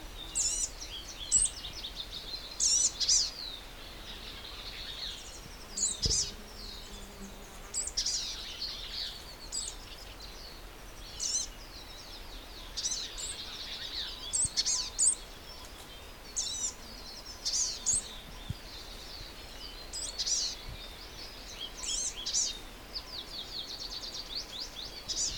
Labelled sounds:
Blue-grey Gnatcatcher (Polioptila caerulea)
- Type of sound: call